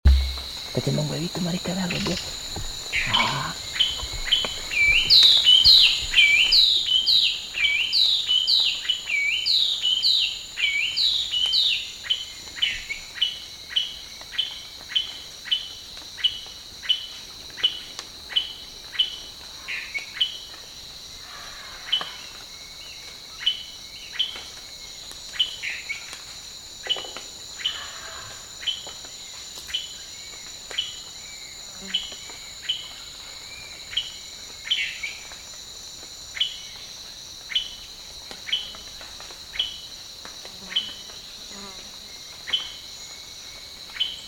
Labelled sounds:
White-breasted Wood Wren (Henicorhina leucosticta)
- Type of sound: song,call
- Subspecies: leucosticta
- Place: PNN Chiribiquete, cunaré- Amú, Colombia
- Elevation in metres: 350
- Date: 2001-01-02